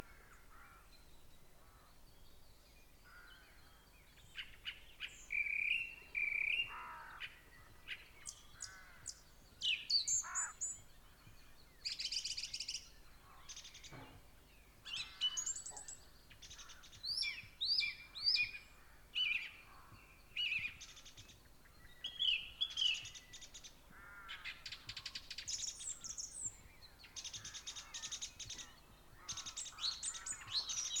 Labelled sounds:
Song Thrush (Turdus philomelos)
- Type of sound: imitation, song, mimicry/imitation
- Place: Arrondissement d'Abbeville (near Oneux), Somme, Hauts-de-France, France
- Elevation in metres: 70
- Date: 2021-03-20 19:30